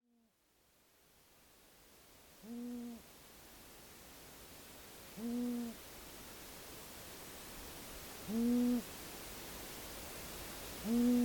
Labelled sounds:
Long-eared Owl (Asio otus)
- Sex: male
- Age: adult
- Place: Great Britain (near Little Haywood), Staffordshire, England, United Kingdom
- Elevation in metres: 70
- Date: 2022-03-06 01:45
- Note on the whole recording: Recorded on unattended audiomoth